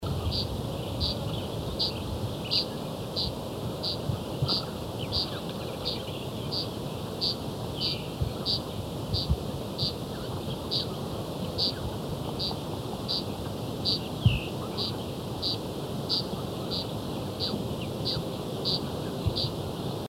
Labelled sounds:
Tumbes Hummingbird (Thaumasius baeri)
- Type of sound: call
- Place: Lambayeque: Quebrada Querpón, Peru
- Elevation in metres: 330
- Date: 2003-06-29 09:30